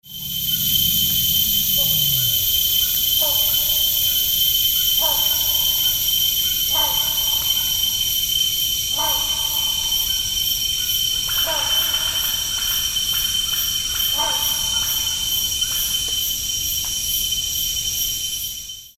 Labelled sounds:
Rhinoceros Hornbill (Buceros rhinoceros)
- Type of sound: call
- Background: Giant Squirrel (Ratufa affinis)
- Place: Near Lesan protected area, Berau District, East Kalimantan, Indonesia
- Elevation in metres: 315
- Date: 2007-05-23 9:50